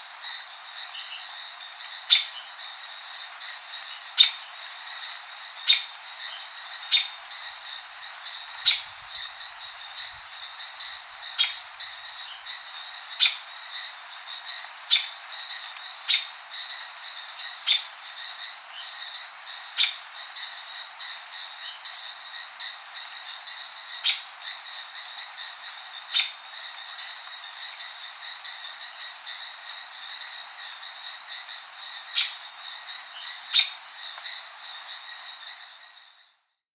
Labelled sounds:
Pale-legged Hornero (Furnarius leucopus)
- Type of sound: call